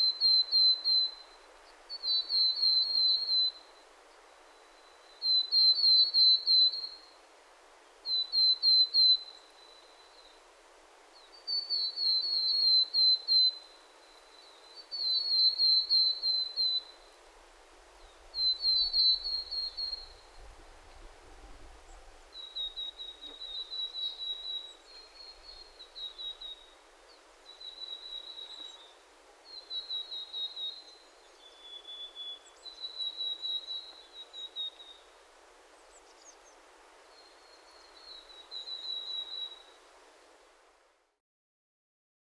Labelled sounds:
Willow Tit (Poecile montanus)
- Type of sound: song